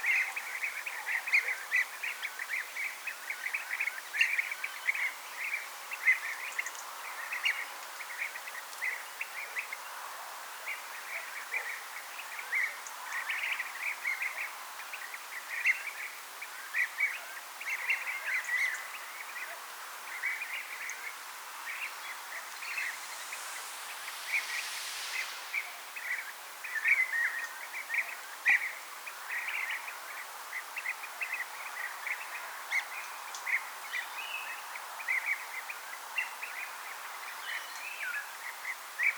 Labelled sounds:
European Bee-eater (Merops apiaster)
- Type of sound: call